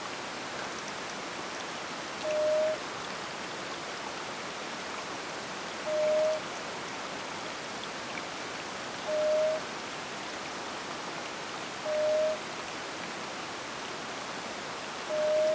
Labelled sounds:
Striped Flufftail (Sarothrura affinis)
- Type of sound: song
- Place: Bergrivier Municipality (near Porterville), West Coast DC, Western Cape, South Africa
- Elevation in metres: 850
- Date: 2021-11-20 21:30
- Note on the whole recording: Bird calling from a small marsh in montane fynbos. About the loudest I've ever heard a Striped Flufftail